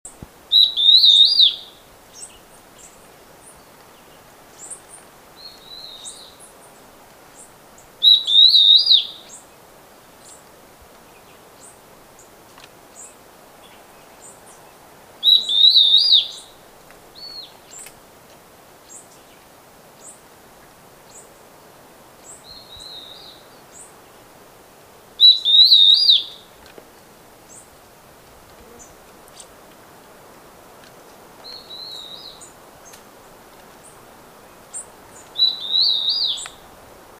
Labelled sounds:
Stripe-backed Antbird (Myrmorchilus strigilatus)
- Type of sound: canto
- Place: Reservas legais/Brandão, Cuite-PB, Paraíba, Brazil
- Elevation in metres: 450
- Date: 2014-04-24 09:00